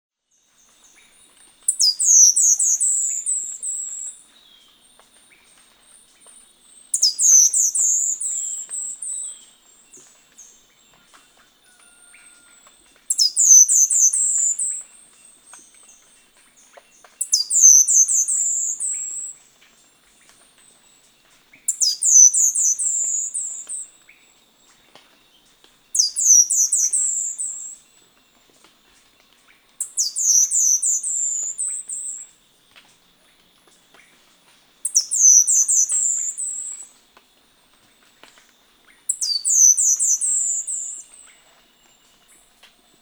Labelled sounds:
Orange-billed Sparrow (Arremon aurantiirostris)
- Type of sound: song
- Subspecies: spectabilis
- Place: Wildsumaco, 5km NW Guagua Sumaco, Napo, Ecuador
- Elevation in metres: 1450
- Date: 2011-01-30 7:20
- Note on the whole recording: Natural vocalization. Secondary forest in canopy